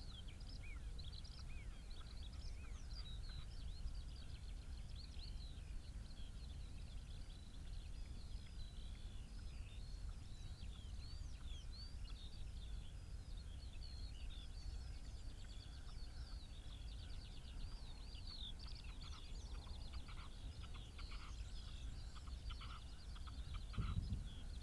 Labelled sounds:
Red-legged Partridge (Alectoris rufa)
- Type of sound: call